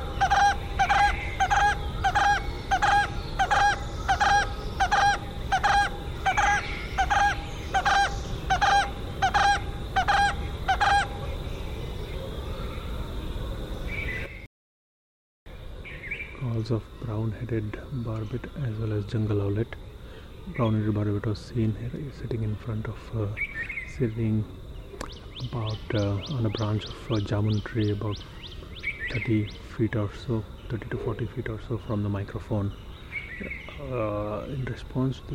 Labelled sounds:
Brown-headed Barbet (Psilopogon zeylanicus)
- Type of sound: song